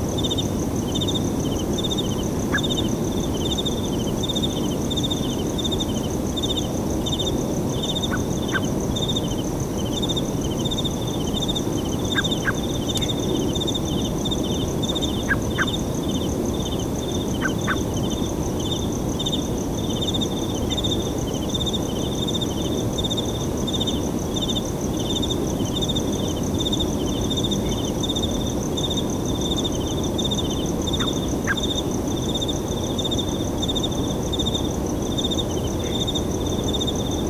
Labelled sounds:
Common Poorwill (Phalaenoptilus nuttallii)
- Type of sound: flight call